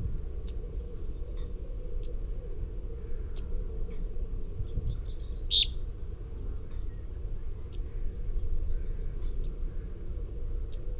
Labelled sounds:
Corn Bunting (Emberiza calandra)
- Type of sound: call